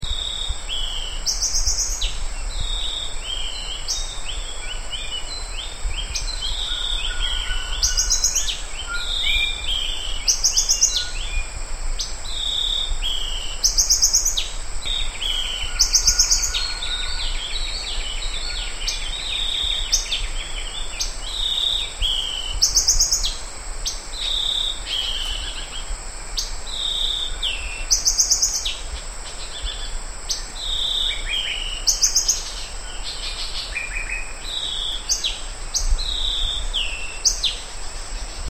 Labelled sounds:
Yellow-breasted Boatbill (Machaerirhynchus flaviventer)
- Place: Waigeo, Raja Ampat Islands, West Papua, Indonesia
- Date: 2009-07-05